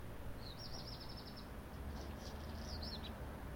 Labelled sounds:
Black Redstart (Phoenicurus ochruros)
- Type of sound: song
- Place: Espirat, Puy-de-Dôme, Auvergne-Rhône-Alpes, France
- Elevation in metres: 340
- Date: 2019-04-18 05:00